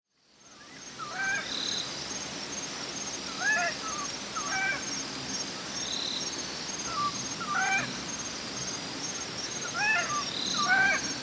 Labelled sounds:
Bronze-winged Courser (Rhinoptilus chalcopterus)
- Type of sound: call
- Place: Manyeleti Game Reserve, South Africa
- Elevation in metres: 360
- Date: 2023-08-31 20:00